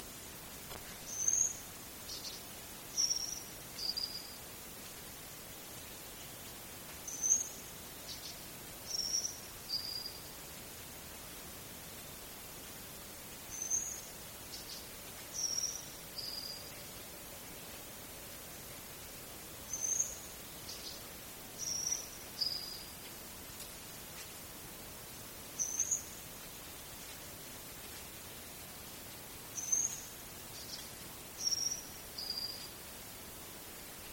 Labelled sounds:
Pygmy Cupwing (Pnoepyga pusilla)
- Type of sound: song
- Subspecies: lepida
- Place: Mount Kerinci, West Sumatra, Sumatra, Indonesia
- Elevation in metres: 2100
- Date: 2015-02-23 13:30